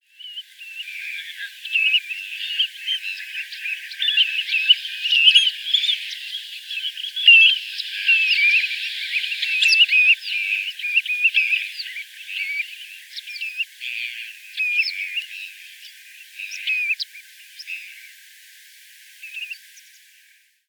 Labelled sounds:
Common Ringed Plover (Charadrius hiaticula)
- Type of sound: call, flight call
- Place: Bei Helmsand, Elpersbuettel, Dithmarschen, Germany
- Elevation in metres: 0
- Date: 2013-09-20 15:32
- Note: Some flocks flying over the salty marsh at the shore of the wadden sea. Also some calls of non-identified birds